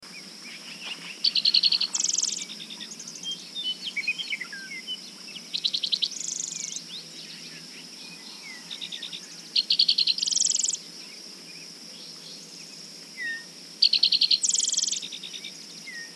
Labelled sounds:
Spotted Towhee (Pipilo maculatus)
- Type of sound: song
- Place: Horsetooth Mountain, Larimer County, Colorado, United States
- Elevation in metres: 2100
- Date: 2017-06-01 09:58